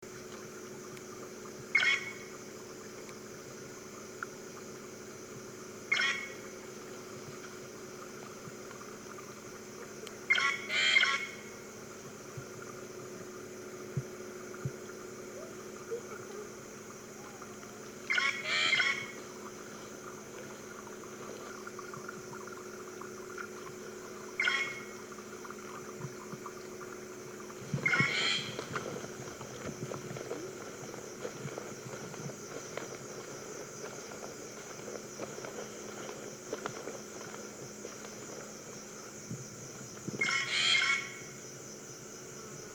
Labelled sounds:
Bornean Treepie (Dendrocitta cinerascens)
- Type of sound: call
- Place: Gunung Alab Resort, Crocker Range NP, Sabah, Borneo, Malaysia
- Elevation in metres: 1600
- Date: 2014-09-15 09:30